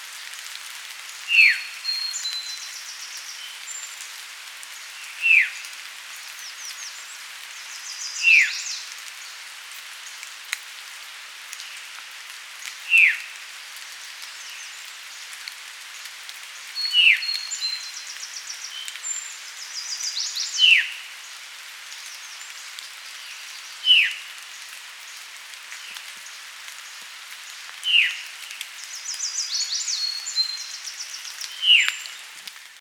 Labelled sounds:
Veery (Catharus fuscescens)
- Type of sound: song